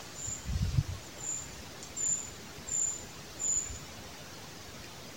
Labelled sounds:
Eurasian Treecreeper (Certhia familiaris)
- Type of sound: call
- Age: adult
- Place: Hrkanovci Đakovački, Općina Trnava, Osijek-Baranja County, Croatia
- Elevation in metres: 190
- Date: 2022-03-13 11:00
- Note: same bird as: XC708275